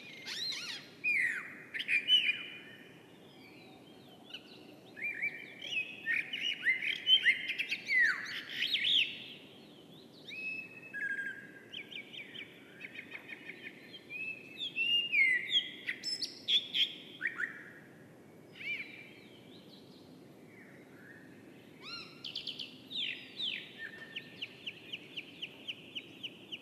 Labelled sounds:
Chinese Blackbird (Turdus mandarinus)